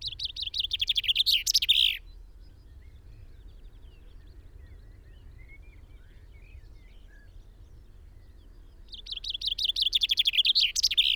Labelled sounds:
Common Chaffinch (Fringilla coelebs)
- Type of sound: song